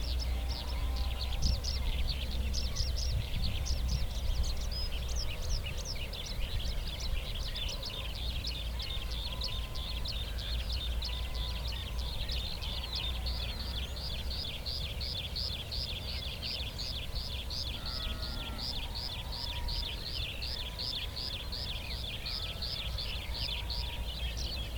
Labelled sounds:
Oriental Skylark (Alauda gulgula)
- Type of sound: song